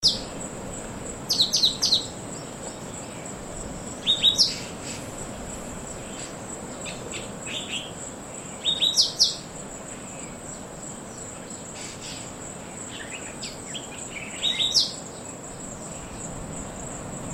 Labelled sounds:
African Pied Wagtail (Motacilla aguimp)
- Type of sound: song
- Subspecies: vidua
- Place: Sandarusi House, Tiwi, Kwale, South Coast, Kenya
- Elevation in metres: 10
- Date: 2012-10-25 15:00